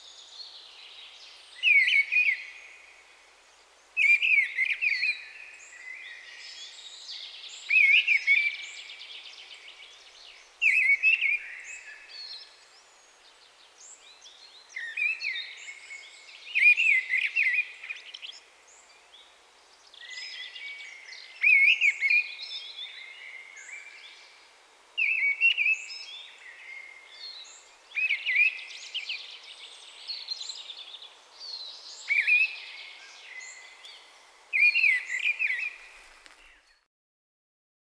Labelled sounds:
Mistle Thrush (Turdus viscivorus)
- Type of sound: song